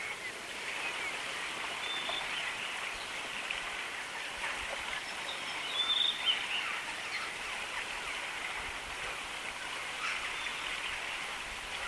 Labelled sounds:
Blue Rock Thrush (Monticola solitarius)
- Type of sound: song
- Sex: male
- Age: adult
- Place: Lakonia, Peloponnese Region, Decentralized Administration of Peloponnese, Western Greece and the Ionian, Greece
- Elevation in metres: 1500
- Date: 2022-06-12 09:00
- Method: in the hand